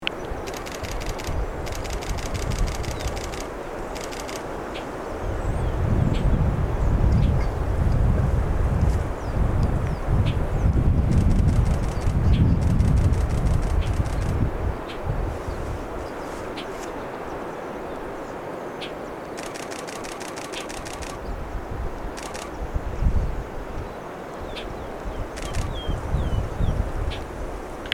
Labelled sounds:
Bobolink (Dolichonyx oryzivorus)
- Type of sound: call
- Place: Vila Do Corvo, Azores, Portugal
- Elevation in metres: 60
- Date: 2013-10-12 12:30